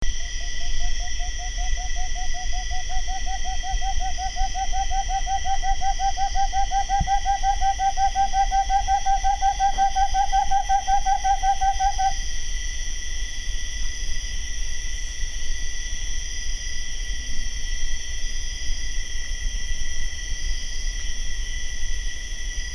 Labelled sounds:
Rufescent Screech Owl (Megascops ingens)
- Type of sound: song
- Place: Distrito Metropolitano de Quito, Pichincha, Parroquia Nanegalito, Nueva Granada, Hacienda Los Yumbos, Ecuador
- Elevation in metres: 1600
- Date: 2020-07-18 19:14